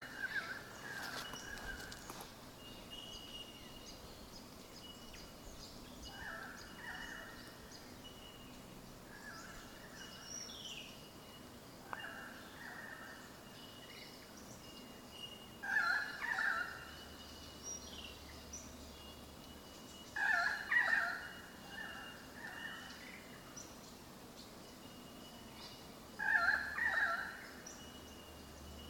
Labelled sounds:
Pied Currawong (Strepera graculina)
- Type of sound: call
- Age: adult
- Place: Jollys Lookout, Moreton Bay Region, Queensland, Australia
- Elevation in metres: 380
- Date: 2021-03-10 09:30
- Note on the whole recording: Several birds moving through rainforest. No modifications made